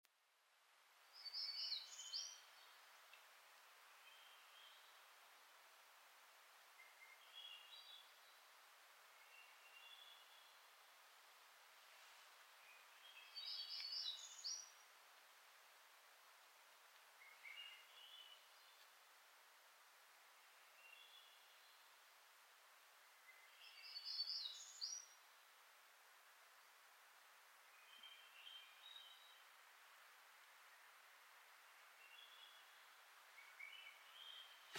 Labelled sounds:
Hermit Warbler (Setophaga occidentalis)
- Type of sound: song
- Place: Reehers Camp, Timber, Washington County, Oregon, United States
- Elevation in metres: 340
- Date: 2018-07-01 13:50